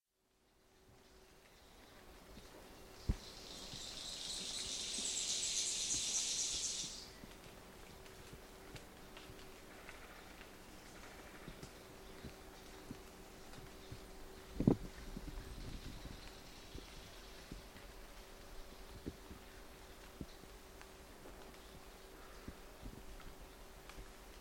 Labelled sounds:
King of Saxony Bird-of-paradise (Pteridophora alberti)
- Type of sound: song
- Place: Below Tari Gap, Southern Highlands Province, Papua New Guinea
- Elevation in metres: 2500
- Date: 2017-08-04 09:00
- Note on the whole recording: Male on song post, on main bough of an overhead tree in the cloud forest. Repeatedly returning to this perch all morning. Song bursts well spaced; three included in this track